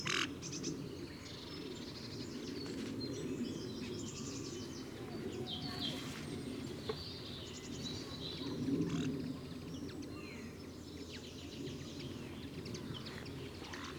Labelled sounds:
Ring Ouzel (Turdus torquatus)
- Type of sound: flight call
- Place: Dourdan, Essonne, Île-de-France, France
- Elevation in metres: 140
- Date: 2018-04-16 11:30
- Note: 2 birds coming to a halt